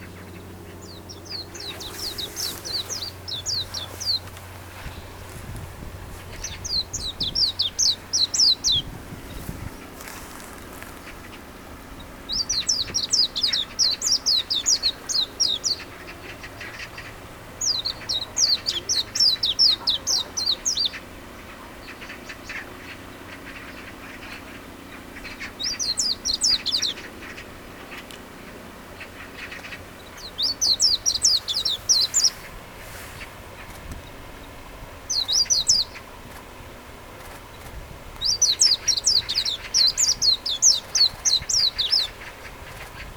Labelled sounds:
Warbling White-eye (Zosterops japonicus)
- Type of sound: song
- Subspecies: japonicus
- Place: Igidae Park, Busan, South Korea
- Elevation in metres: 100
- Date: 2017-04-28 08:00